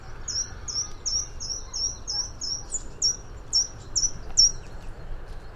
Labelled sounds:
Short-toed Treecreeper (Certhia brachydactyla)
- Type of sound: call
- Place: Les Arcades, Nort-sur-Erdre, Loire-Atlantique, Pays de la Loire, France
- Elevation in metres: 20
- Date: 2016-01-08 09:30